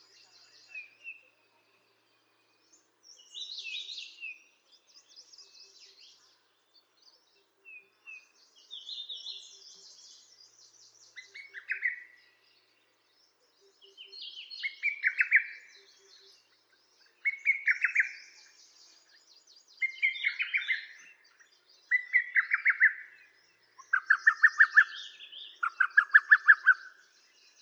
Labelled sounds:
Lesser Cuckoo (Cuculus poliocephalus)
- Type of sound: song